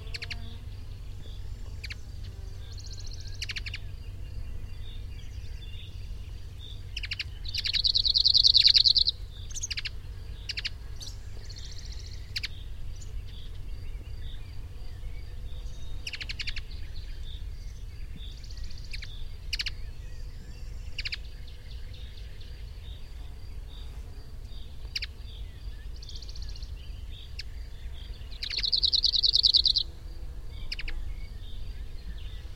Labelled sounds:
Cirl Bunting (Emberiza cirlus)
- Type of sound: song